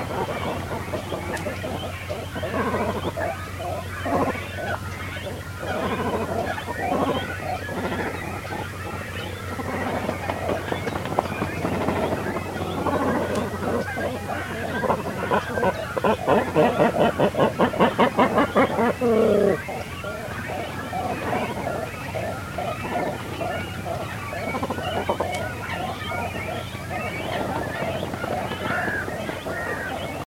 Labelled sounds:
Great Cormorant (Phalacrocorax carbo)